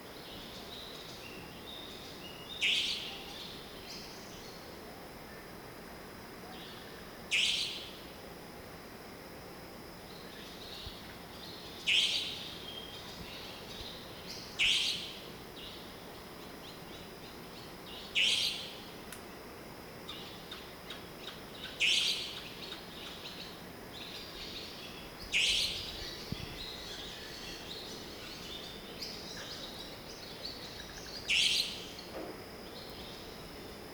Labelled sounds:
Savanna Nightjar (Caprimulgus affinis)
- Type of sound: song